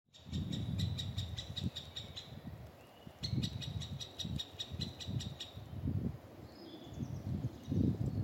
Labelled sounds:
Middle Spotted Woodpecker (Dendrocoptes medius)
- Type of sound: alarm call
- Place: Sila National Park, Province of Cosenza, Calabria, Italy
- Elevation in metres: 1600
- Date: 2024-03-26 16:40